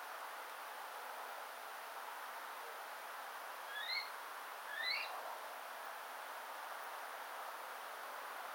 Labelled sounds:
Little Grebe (Tachybaptus ruficollis)
- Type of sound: flight call, nocturnal flight call
- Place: Rochefort, Charente-Maritime, Nouvelle-Aquitaine, France
- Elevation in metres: 0
- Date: 2019-05-30 00:30
- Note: NFC, Nocturnal ; Ascending weee call